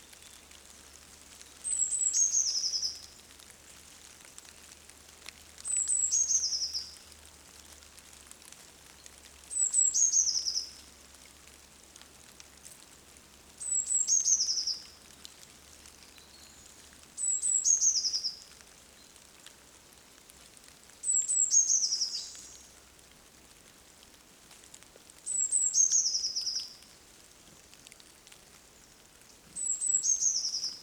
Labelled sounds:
Eurasian Blue Tit (Cyanistes caeruleus)
- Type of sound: song